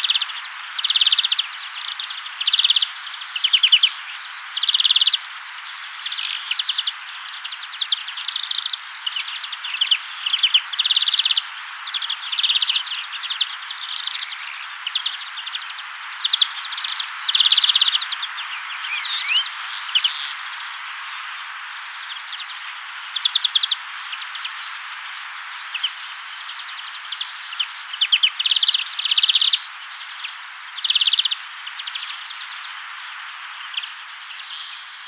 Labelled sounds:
European Greenfinch (Chloris chloris)
- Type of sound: song